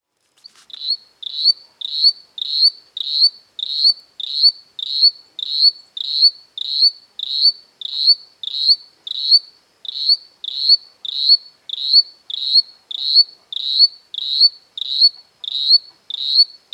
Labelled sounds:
Dalat Bush Warbler (Locustella idonea)
- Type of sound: song
- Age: adult
- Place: Ho Tuyen Lam, Da Lat, Vietnam
- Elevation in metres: 1400
- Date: 2024-01-03 17:00